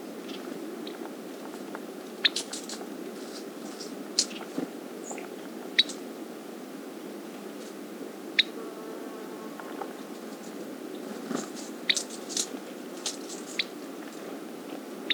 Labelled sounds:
Purple Finch (Haemorhous purpureus)